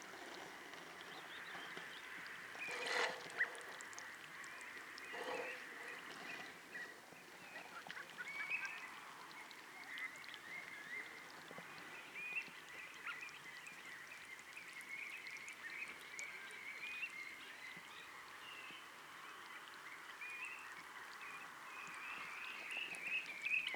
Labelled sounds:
Common Ringed Plover (Charadrius hiaticula)